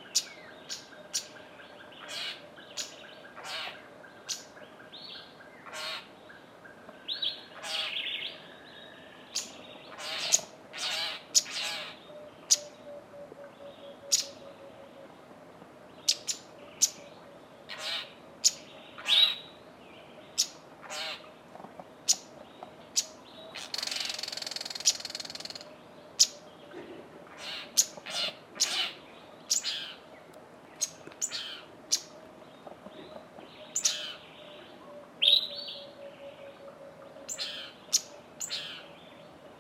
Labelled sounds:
Black-backed Puffback (Dryoscopus cubla)
- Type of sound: call